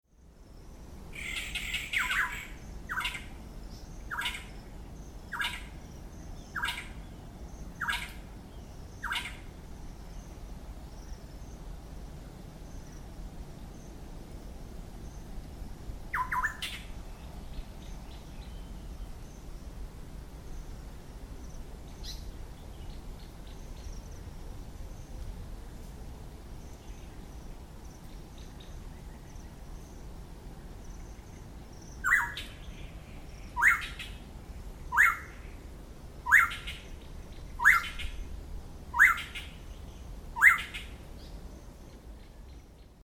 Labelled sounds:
Yellow-crowned Gonolek (Laniarius barbarus)
- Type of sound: song
- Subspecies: barbarus
- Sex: female, male
- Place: Forêt de Bängr-Weoogo, Ouagadougou, Burkina Faso
- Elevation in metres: 290
- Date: 2010-05-22 8:30